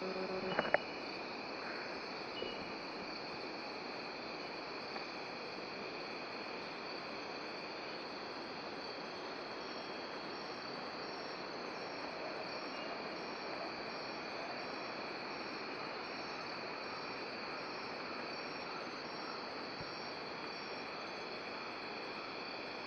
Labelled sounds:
Mottled Owl (Strix virgata)
- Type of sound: song